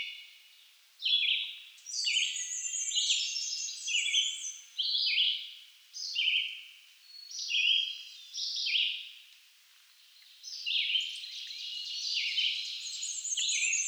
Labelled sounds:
Red-eyed Vireo (Vireo olivaceus)
- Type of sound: song